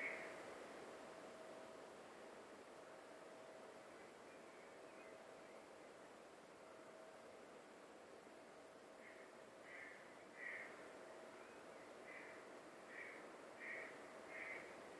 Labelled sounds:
Mallard (Anas platyrhynchos)
- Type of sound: call